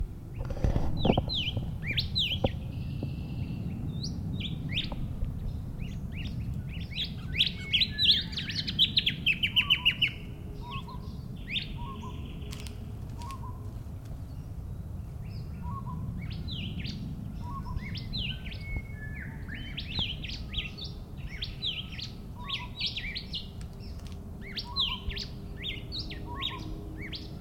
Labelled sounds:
Rufous Whistler (Pachycephala rufiventris)
- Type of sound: subsong
- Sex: male
- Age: adult
- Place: Carindale, Brisbane City, Queensland, Australia
- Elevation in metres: 30
- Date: 2023-09-16 07:00